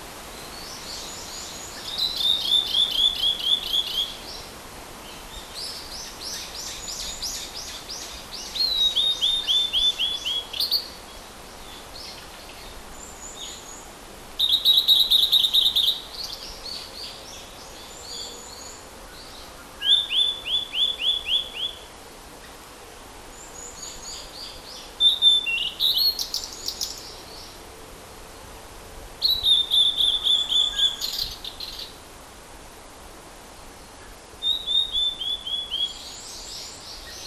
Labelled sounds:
Blue-and-white Flycatcher (Cyanoptila cyanomelana)
- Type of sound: song